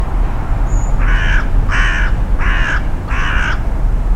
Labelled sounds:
Carrion Crow (Corvus corone)
- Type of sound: call
- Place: Sainte-Foy-d'Aigrefeuille, Haute-Garonne, Occitanie, France
- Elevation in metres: 170
- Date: 2019-01-16 18:00